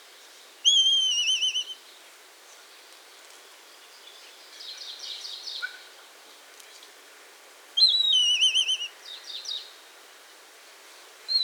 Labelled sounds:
Black Kite (Milvus migrans)
- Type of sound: begging call
- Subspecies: lineatus
- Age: juvenile
- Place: Kabansky District, Buryatiya Republits, Russian Federation
- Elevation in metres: 460
- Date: 2019-06-22 05:00